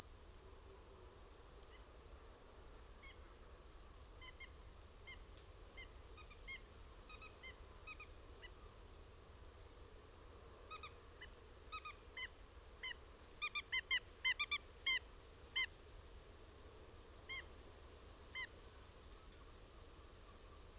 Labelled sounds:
Bar-tailed Godwit (Limosa lapponica)
- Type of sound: nocturnal flight call
- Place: Helgoland, Germany
- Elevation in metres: 10
- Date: 2022-05-10 03:30